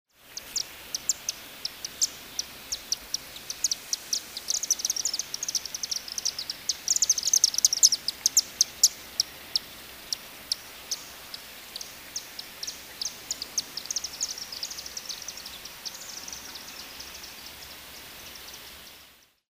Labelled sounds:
Chimney Swift (Chaetura pelagica)
- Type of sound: flight call
- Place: McFarland Park, Cocoa, Brevard County, Florida, United States
- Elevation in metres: 10
- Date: 2018-04-14 07:20
- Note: five in flight over town